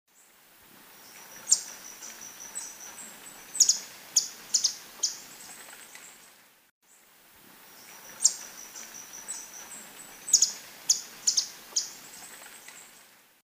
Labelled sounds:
Handsome Flycatcher (Nephelomyias pulcher)
- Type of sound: call, flight call
- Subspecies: pulcher
- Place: Esmeraldas: San Vicente Alto, Cordillera de Lachas, Cotacachi-Cayapas Ecological Reserve, Ecuador
- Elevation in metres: 1750